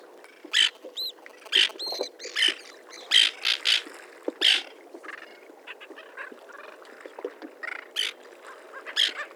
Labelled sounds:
Black-naped Tern (Sterna sumatrana)
- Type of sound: call
- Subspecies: sumatrana
- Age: adult, juvenile
- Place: Near Crooked Island, northeastern waters, Hong Kong, China
- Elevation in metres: 0
- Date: 2021-08-24 06:30
- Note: Part of mixed post-breeding flock of Black-naped, Roseate and Bridled Terns. Normalised, 24dB at 500Hz